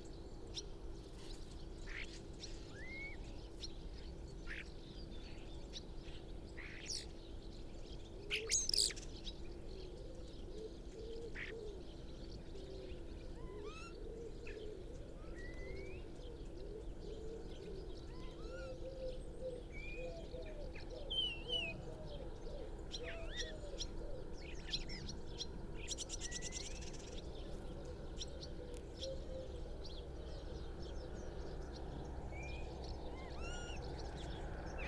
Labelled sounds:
Common Starling (Sturnus vulgaris)